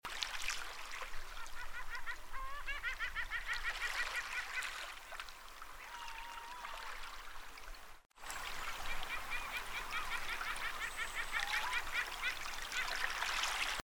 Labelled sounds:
Heermann's Gull (Larus heermanni)
- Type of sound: call
- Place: Rocky Point Bird Observatory, Metchosin, Vancouver Island, BC, Canada
- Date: 2012-10-01 09:15